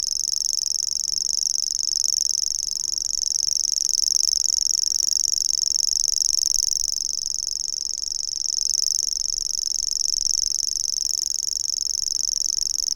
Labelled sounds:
Common Grasshopper Warbler (Locustella naevia)
- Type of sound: song